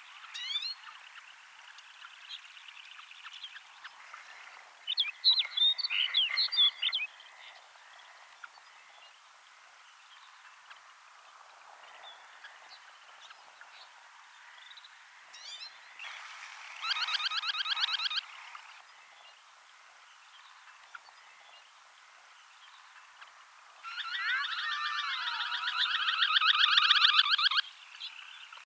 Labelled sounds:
Semipalmated Sandpiper (Calidris pusilla)
- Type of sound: call